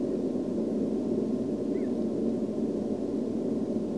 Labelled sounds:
Little Bittern (Ixobrychus minutus)
- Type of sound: nocturnal flight call
- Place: Hachmühlen, Niedersachsen, Germany
- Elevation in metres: 110
- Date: 2021-05-09 03:21